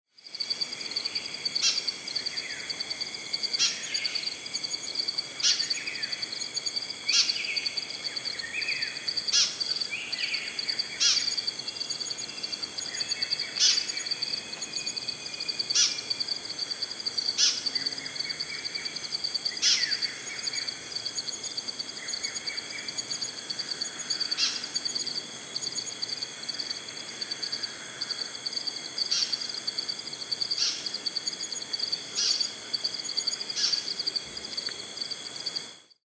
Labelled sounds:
Pale-yellow Robin (Tregellasia capito)
- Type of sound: call
- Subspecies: nana
- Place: Julatten, Mareeba Shire, Queensland, Australia
- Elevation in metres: 440
- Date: 2020-01-13 18:00